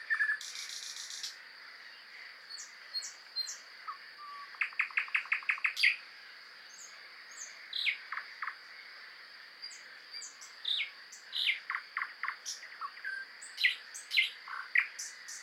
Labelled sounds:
Thrush Nightingale (Luscinia luscinia)
- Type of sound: song